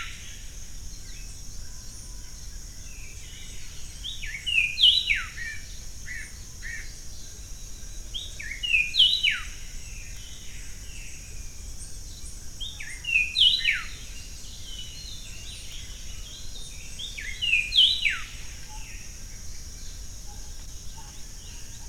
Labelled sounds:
Sumichrast's Wren (Hylorchilus sumichrasti)